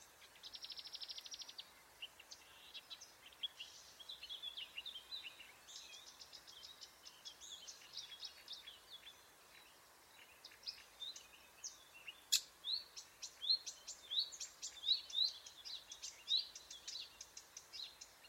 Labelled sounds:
Marsh Warbler (Acrocephalus palustris)